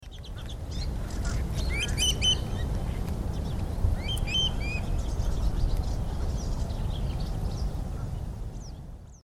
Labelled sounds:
Senegal Thick-knee (Burhinus senegalensis)
- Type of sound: flight call
- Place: Technopôle, Dakar, Senegal
- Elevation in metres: 1
- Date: 2013-01-13 09:30